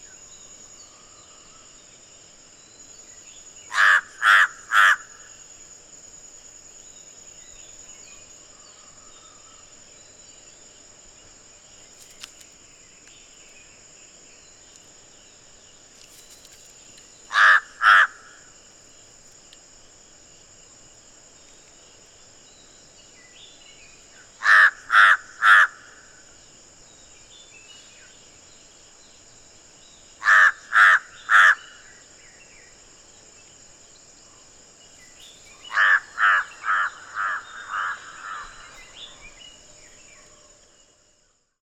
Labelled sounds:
Large-billed Crow (Corvus macrorhynchos)
- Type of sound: call